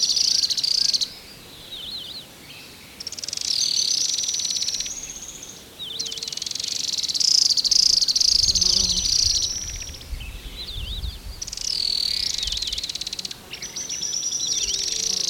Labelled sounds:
Short-billed Canastero (Asthenes baeri)
- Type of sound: dawnsong